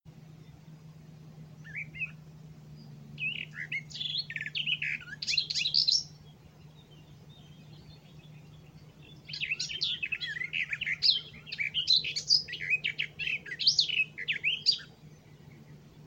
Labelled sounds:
Garden Warbler (Sylvia borin)
- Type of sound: song
- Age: adult
- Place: Ludwigsburg (near Schwieberdingen), Stuttgart, Baden-Württemberg, Germany
- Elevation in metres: 280
- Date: 2021-07-12 08:00
- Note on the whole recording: 1st male